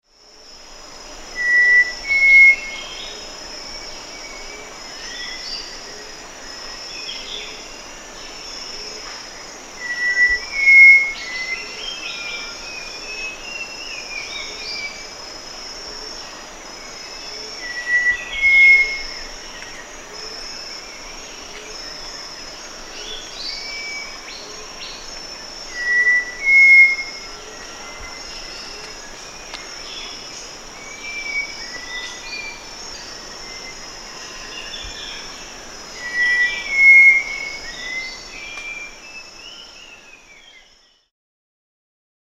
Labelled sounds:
Bornean Wren-Babbler (Ptilocichla leucogrammica)
- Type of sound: call
- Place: Danum Valley, Sabah, Borneo, Malaysia
- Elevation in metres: 300